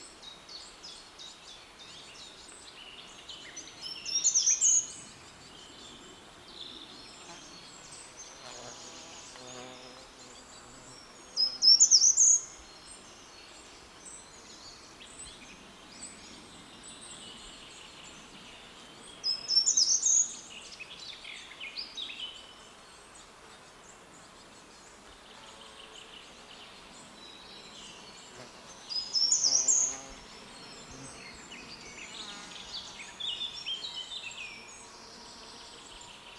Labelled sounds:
Short-toed Treecreeper (Certhia brachydactyla)